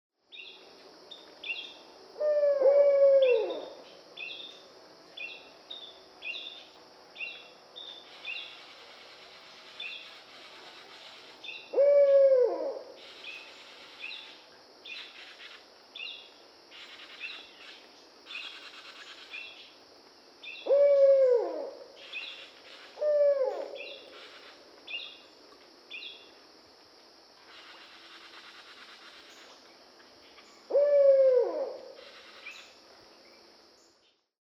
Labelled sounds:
Barred Owl (Strix varia)
- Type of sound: call
- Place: Bear Lake trail, Everglades National Park, Florida, United States
- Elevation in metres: 0
- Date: 2014-02-07 07:04
- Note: pair calling from trail along mangrove-lined canal